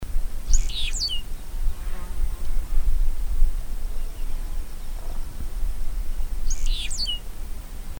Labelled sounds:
Saffron-cowled Blackbird (Xanthopsar flavus)
- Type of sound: song
- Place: Coxilha Rica, Lages, Santa Catarina, Brazil
- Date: 2006-12-09
- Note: a solitary male (c. 50m apart from a small flock)